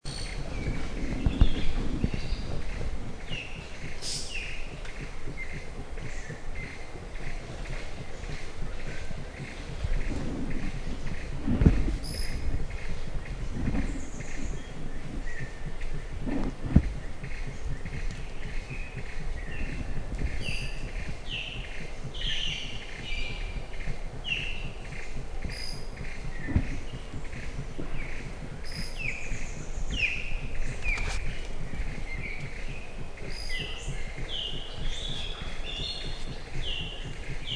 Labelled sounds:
Western Osprey (Pandion haliaetus)
- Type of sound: call
- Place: Tucuruí dam, right margin of the lake, state of Pará, Brazil
- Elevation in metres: 70
- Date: 2006-11-28 09:30